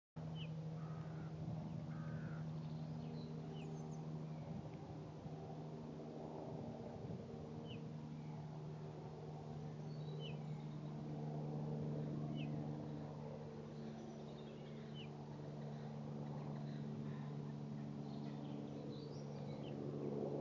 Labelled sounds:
Eurasian Bullfinch (Pyrrhula pyrrhula)
- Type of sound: call
- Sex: female
- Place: Rutland, England, United Kingdom
- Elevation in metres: 160
- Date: 2019-02-06 09:57
- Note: Unmodified recording of calls given by single female in hedge